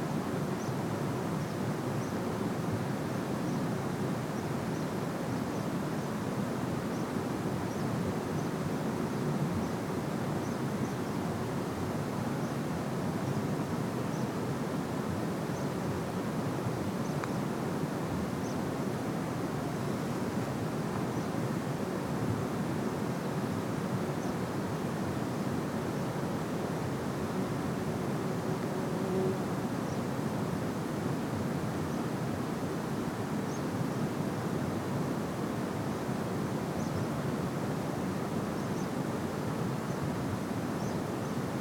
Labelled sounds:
Pallas's Reed Bunting (Emberiza pallasi)
- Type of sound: alarm call